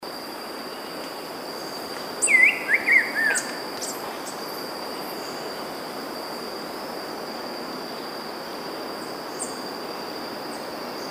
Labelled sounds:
Black-throated Grosbeak (Saltator fuliginosus)
- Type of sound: song
- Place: Rio Santa Bárbara, Itabira, Minas Gerais, Brazil
- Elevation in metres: 600
- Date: 2014-12-15 09:04